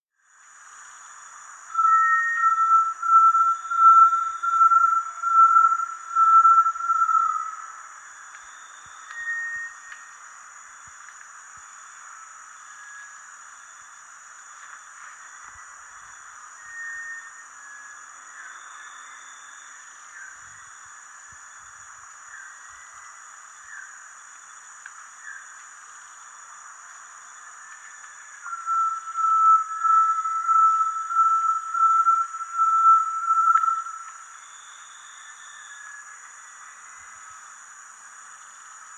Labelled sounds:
Great Tinamou (Tinamus major)
- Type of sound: song
- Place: Morro de Calzada, San Martín, Peru
- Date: 2008-01-03 18:45
- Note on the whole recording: ID certainty 100%. (Archiv. tape 525 side A track 170 seq. A)